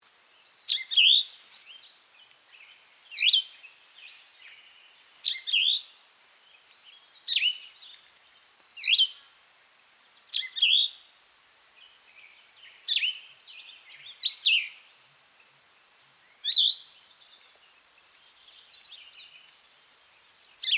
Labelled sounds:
Cassin's Vireo (Vireo cassinii)
- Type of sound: song
- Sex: male
- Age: adult
- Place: Sierra Nevada (near Markleeville), Alpine County, California, United States
- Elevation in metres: 2100
- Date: 2020-06-19 10:30
- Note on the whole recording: about 10m away in willow thicket amongst pine forest